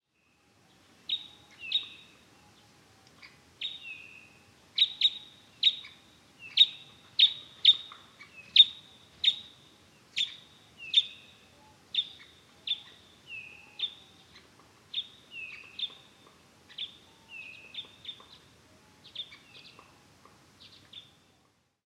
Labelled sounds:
Red Crossbill (Loxia curvirostra)
- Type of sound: flight call
- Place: Sönnerstgrundet, Umeå, Västerbottens län, Sweden
- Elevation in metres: 0
- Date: 2023-10-29 09:00
- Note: SNR 51dB (ISO/ITU). Call type N8/X